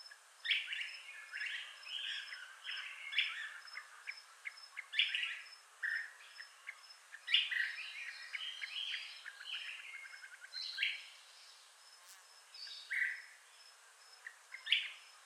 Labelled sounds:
Brown-crested Flycatcher (Myiarchus tyrannulus)